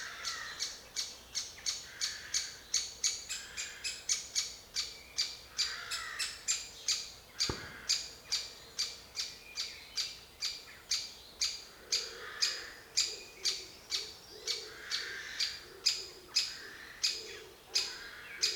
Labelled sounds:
Great Spotted Woodpecker (Dendrocopos major)